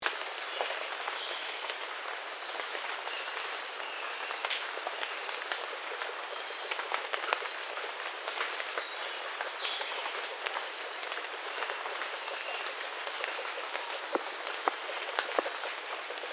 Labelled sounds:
Black-headed Tody-Flycatcher (Todirostrum nigriceps)
- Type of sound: song
- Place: Rio Silanche, Pedro Vicente Maldonado, Pichincha, Ecuador
- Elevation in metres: 400
- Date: 2008-01-14 08:00